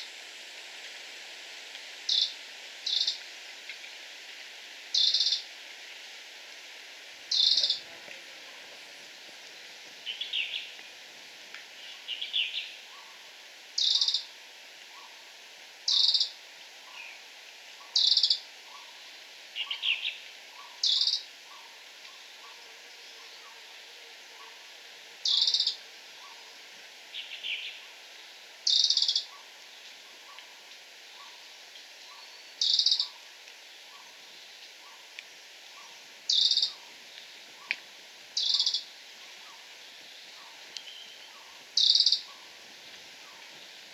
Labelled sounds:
Little Pied Flycatcher (Ficedula westermanni)